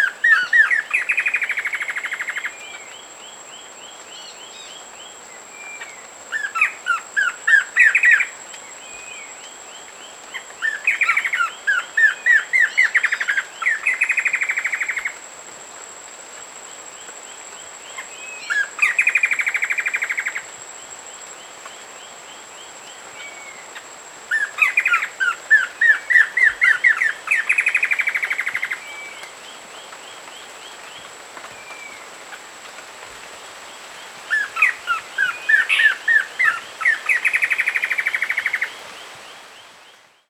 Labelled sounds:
Blackish Antbird (Cercomacroides nigrescens)
- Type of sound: song